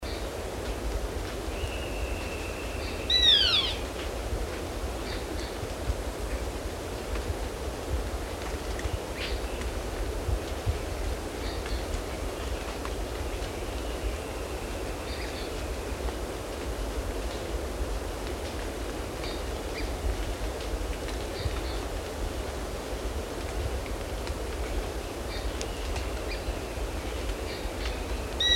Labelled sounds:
Olive-backed Woodcreeper (Xiphorhynchus triangularis)
- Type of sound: call
- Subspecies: triangularis
- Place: Zamora-Chinchipe: Reserva Tapichalaca, near Q. Cristopher Parson, Ecuador
- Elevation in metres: 2100
- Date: 2004-02-04 06:25